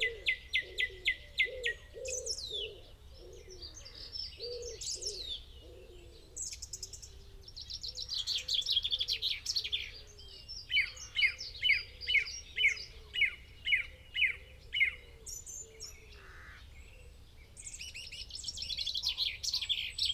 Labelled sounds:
Song Thrush (Turdus philomelos)
- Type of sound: song